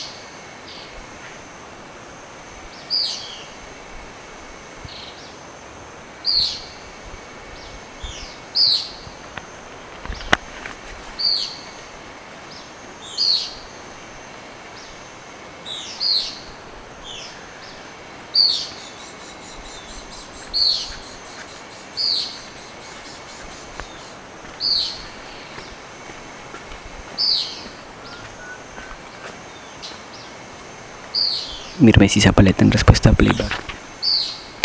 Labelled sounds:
Magdalena Antbird (Sipia palliata)
- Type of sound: call